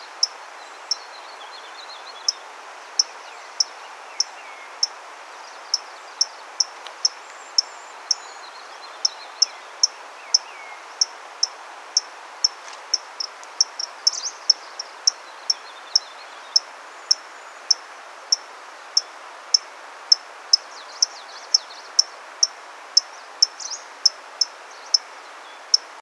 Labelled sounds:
Yellow-streaked Warbler (Phylloscopus armandii)
- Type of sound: call